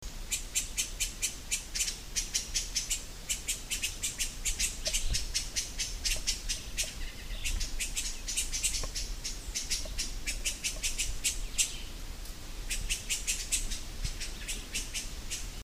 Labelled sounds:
Red-crowned Ant Tanager (Habia rubica)
- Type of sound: call
- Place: Brazil Salseiro, Vidal Ramos, Santa Catarina, Brazil
- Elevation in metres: 550
- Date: 2010-01-16 08:00